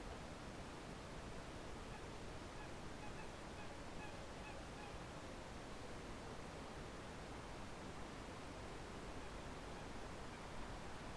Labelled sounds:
Eurasian Coot (Fulica atra)
- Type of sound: nocturnal flight call
- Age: adult, uncertain
- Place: Great Britain (near Wallington), Greater London, England, United Kingdom
- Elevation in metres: 80
- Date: 2020-04-04 00:05
- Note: Recorded at night using Tascam DR-05x recorder and a Depusheng Shotgun Microphone